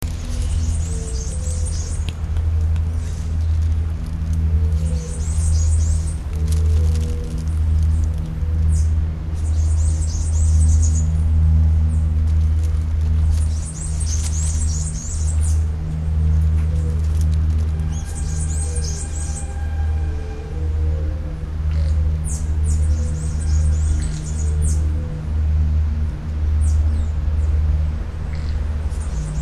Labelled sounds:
Bananaquit (Coereba flaveola)
- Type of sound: song
- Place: Lima, grounds of Museo de Historia Natural, Peru
- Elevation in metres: 100
- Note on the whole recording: Apologies for noise